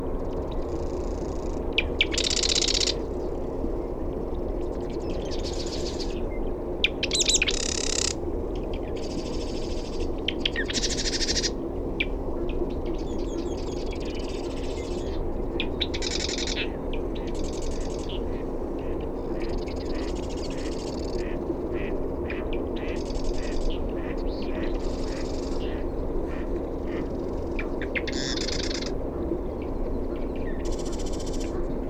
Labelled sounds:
Marsh Wren (Cistothorus palustris)
- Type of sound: song
- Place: Honey Lake Wildlife Area, Lassen County, California, United States
- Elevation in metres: 1200
- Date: 2011-05-04 11:41
- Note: Singing male (other singing males in the background). Perched on cattails